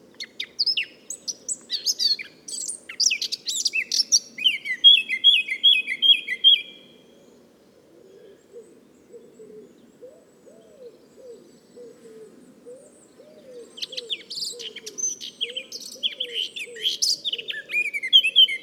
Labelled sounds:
Eurasian Blackcap (Sylvia atricapilla)
- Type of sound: song